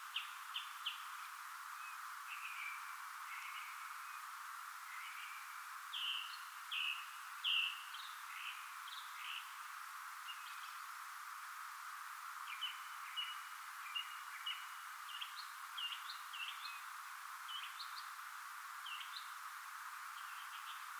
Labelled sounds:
Song Thrush (Turdus philomelos)
- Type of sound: song